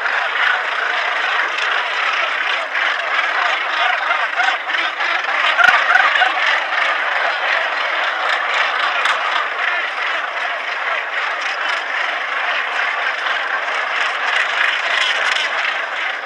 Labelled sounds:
Northern Gannet (Morus bassanus)
- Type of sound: call